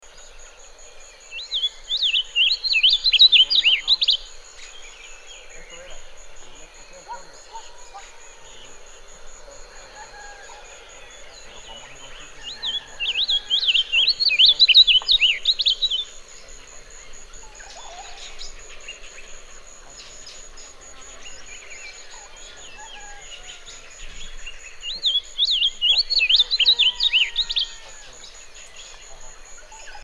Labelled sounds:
Grey-crowned Yellowthroat (Geothlypis poliocephala)
- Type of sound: song
- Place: Hotel & Restaurante El Rancho, Santa Cruz de Yojoa, Departamento de Cortés, Honduras
- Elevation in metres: 600
- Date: 2019-07-05 06:35